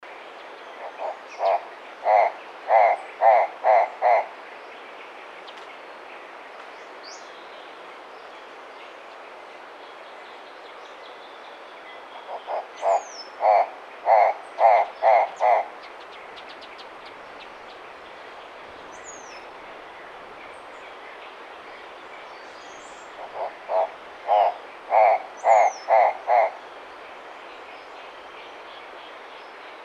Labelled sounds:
Hartlaub's Turaco (Tauraco hartlaubi)
- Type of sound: song
- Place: Kirinyaga County, Kenya
- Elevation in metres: 1950
- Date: 2018-11-13 14:30